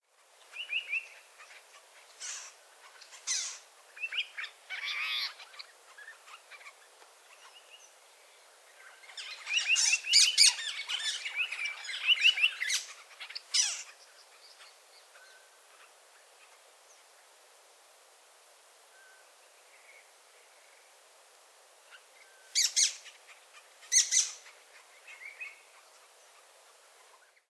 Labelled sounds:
White-browed Babbler (Pomatostomus superciliosus)
- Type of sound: call
- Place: Flinders Ranges National Park (near Blinman), South Australia, Australia
- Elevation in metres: 360
- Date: 2013-07-11 09:15